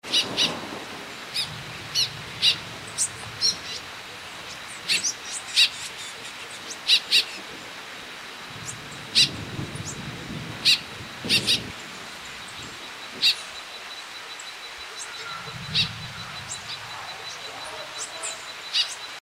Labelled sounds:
Scarlet-rumped Tanager (Ramphocelus passerinii)
- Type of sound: call
- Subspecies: costaricensis
- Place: Estación Biológica Las Cruces, San Vito de Coto Brus, Puntarenas, Costa Rica
- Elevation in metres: 1500
- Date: 2012-07-05
- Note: a distant peel of thunder in the background